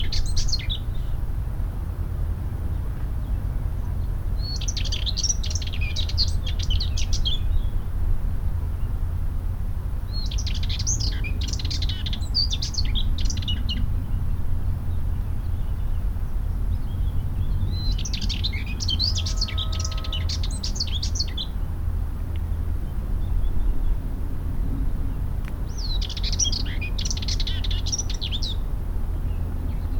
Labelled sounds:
Eastern Subalpine Warbler (Curruca cantillans)
- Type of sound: song
- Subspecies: cantillans
- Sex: male
- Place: Nago-torbole, Trentino, Trentino-Alto Adige, Italy
- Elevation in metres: 200
- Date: 2021-05-22 10:55